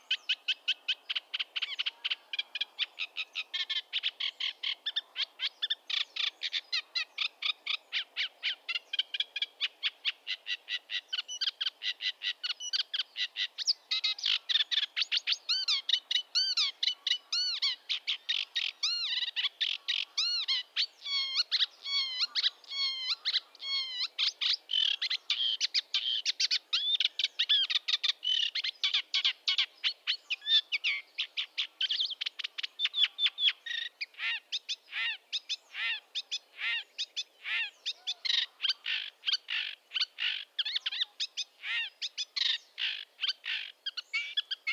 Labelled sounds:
Eurasian Reed Warbler (Acrocephalus scirpaceus)
- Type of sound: song